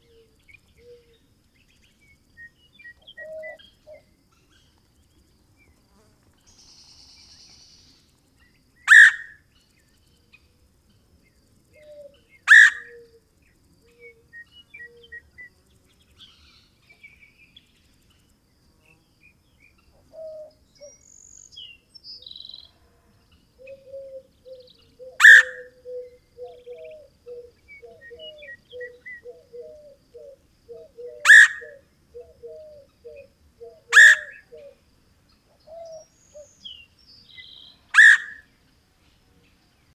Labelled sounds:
Red-headed Woodpecker (Melanerpes erythrocephalus)